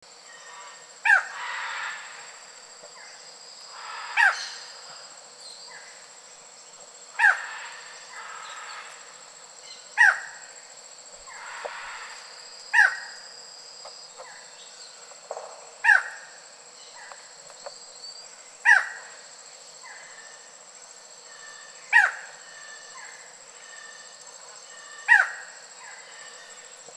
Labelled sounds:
Barred Forest Falcon (Micrastur ruficollis)
- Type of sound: song
- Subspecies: concentricus
- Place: Manoel Urbano, State of Acre, Brazil
- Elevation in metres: 240
- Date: 2017-07-24 07:00
- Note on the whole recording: The bird was vocalizing in the ground! (strangely). FCF 2699